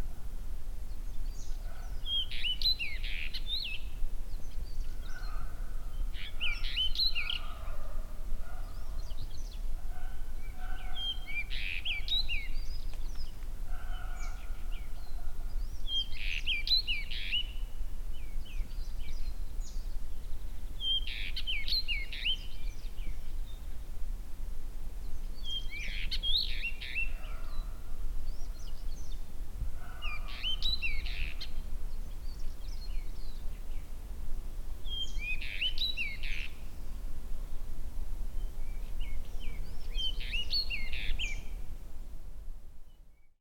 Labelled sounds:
Little Rock Thrush (Monticola rufocinereus)
- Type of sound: song